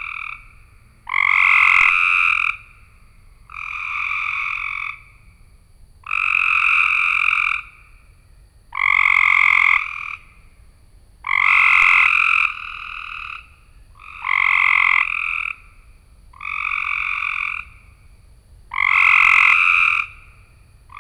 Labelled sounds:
Cope's Gray Treefrog (Dryophytes chrysoscelis)
- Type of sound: advertisement call